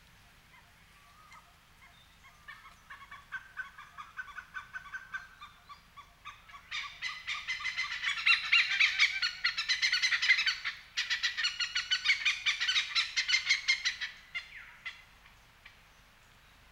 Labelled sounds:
Oriental Pied Hornbill (Anthracoceros albirostris)
- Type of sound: call
- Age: adult
- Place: eBird hotspot: Baan Maka Nature Lodge, Kaeng Krachan, Thailand
- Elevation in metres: 130
- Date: 2023-02-11 15:14
- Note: A pair calling